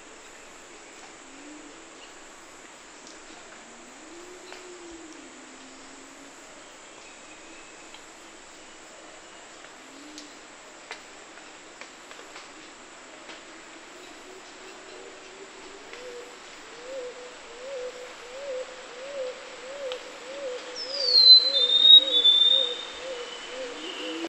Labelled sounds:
Rufous-backed Fantail (Rhipidura rufidorsa)
- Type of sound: song